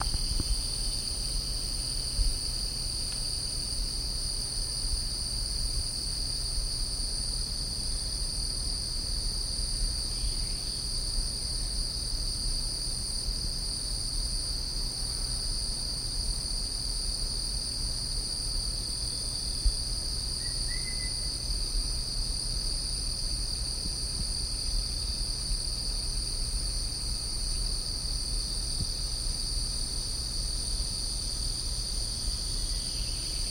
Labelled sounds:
Rufous-capped Babbler (Cyanoderma ruficeps)
- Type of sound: song
- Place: 祥莉花園, Hsinchu County, Taiwan
- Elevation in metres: 1000
- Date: 2022-08-15 06:49